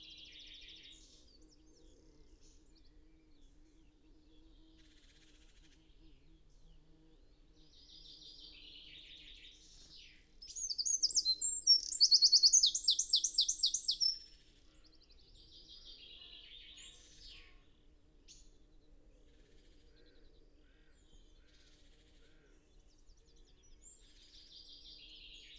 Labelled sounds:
Eurasian Wren (Troglodytes troglodytes)
- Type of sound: song